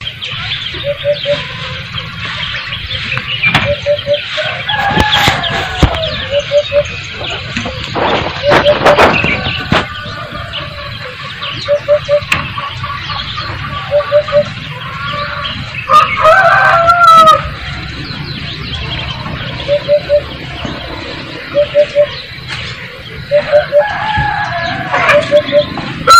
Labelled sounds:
African Hoopoe (Upupa africana)
- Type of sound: song
- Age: adult
- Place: Mandegee farm, oloitoktok, Kenya
- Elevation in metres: 1500
- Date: 2020-11-20 6:41
- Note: bird on top of a tree, sound amplified